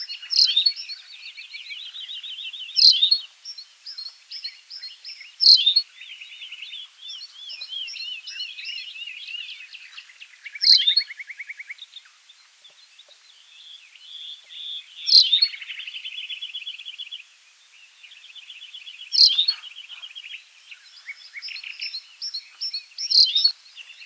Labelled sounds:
Tawny Pipit (Anthus campestris)
- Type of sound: song
- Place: Aumelas, Hérault, Occitanie, France
- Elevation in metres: 200
- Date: 2017-06-10 09:00